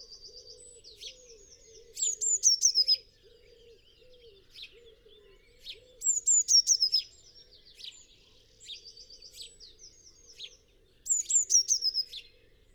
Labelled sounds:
Eurasian Blue Tit (Cyanistes caeruleus)
- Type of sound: call